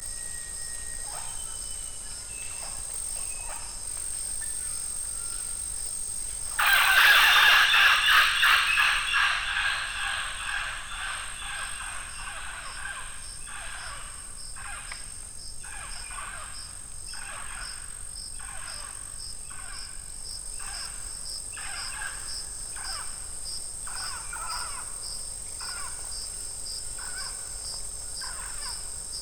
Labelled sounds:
Kawall's Amazon (Amazona kawalli)
- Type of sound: call
- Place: Rio Cristalino Jungle Lodge, Mato Grosso, Brazil
- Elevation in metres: 200
- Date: 2005-07-20 16:30